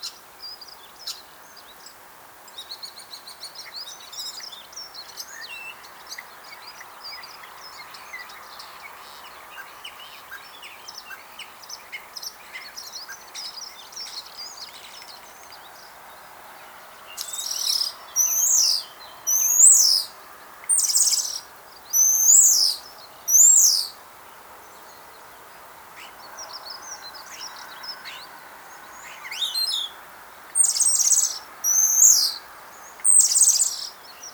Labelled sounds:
Common Starling (Sturnus vulgaris)
- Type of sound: Lesser Spotted Woodpecker imitation, call, mimicry/imitation, song
- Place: Villepreux, Yvelines, Île-de-France, France
- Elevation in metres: 80
- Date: 2020-03-19 06:30